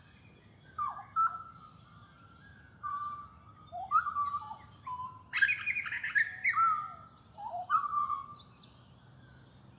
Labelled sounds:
Grey Butcherbird (Cracticus torquatus)
- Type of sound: call
- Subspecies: torquatus
- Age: adult
- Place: Aspley, Brisbane City, Queensland, Australia
- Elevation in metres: 30
- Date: 2019-10-26 06:39
- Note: pair of birds duetting